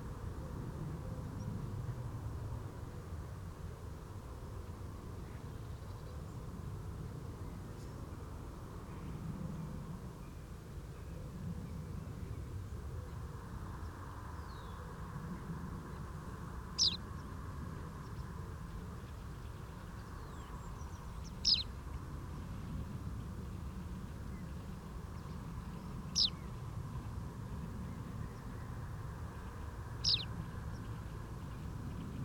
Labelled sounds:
Tawny Pipit (Anthus campestris)